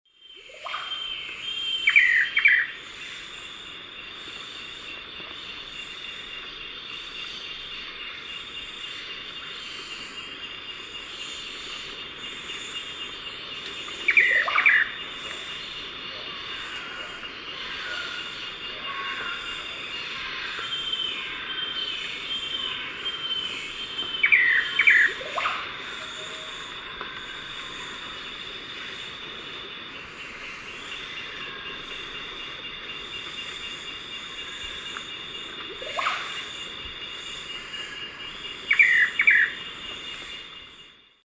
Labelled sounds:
Blue-backed Manakin (Chiroxiphia pareola)
- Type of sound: song
- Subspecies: napensis
- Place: Sucumbíos: 'La Selva Jungle Lodge', n bank Río Napo, Ecuador
- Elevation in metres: 220